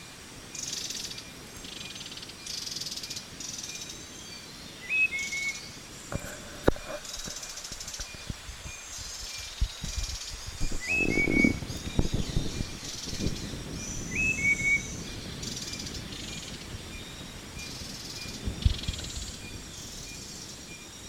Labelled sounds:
White-breasted Wood Wren (Henicorhina leucosticta)
- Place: TCU Research Station, Costa Rica
- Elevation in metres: 650
- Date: 2011-05-23 06:20
- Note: What appeared to be a small family group on the forest floor, at least three individuals maybe more. You can here one singing and two scolding